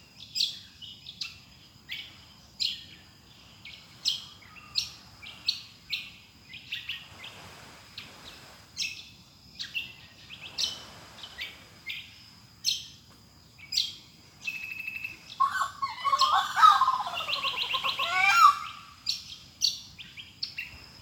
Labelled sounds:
Orange-footed Scrubfowl (Megapodius reinwardt)